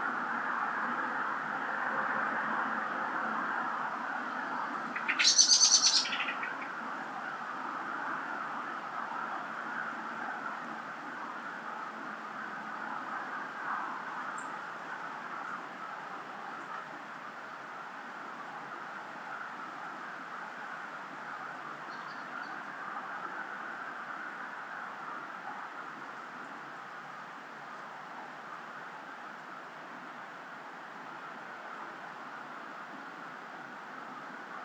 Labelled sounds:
Common Blackbird (Turdus merula)